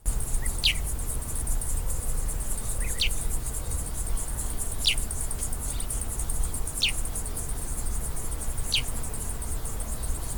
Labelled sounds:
Yellow-throated Sparrow (Gymnoris xanthocollis)
- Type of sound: aberrant, begging call
- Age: juvenile
- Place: Zir Haneft, Orvim Stream, Israel
- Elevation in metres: 550
- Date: 2022-07-01 09:30
- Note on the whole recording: up to 10 families discovered in the area, first to Israel as breeder, up-to-date known as vagrant with total of 8 random observations, families with fledglings + pairs with nestlings seen